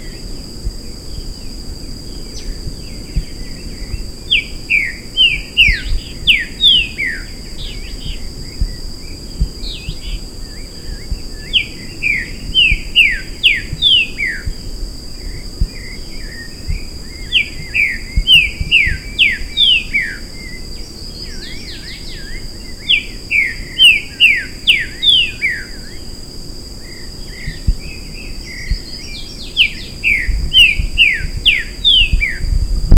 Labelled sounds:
Green-winged Saltator (Saltator similis)
- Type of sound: song